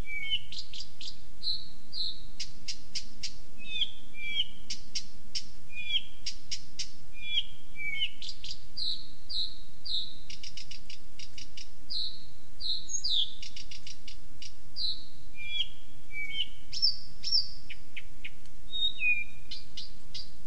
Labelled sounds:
Blyth's Reed Warbler (Acrocephalus dumetorum)
- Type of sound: song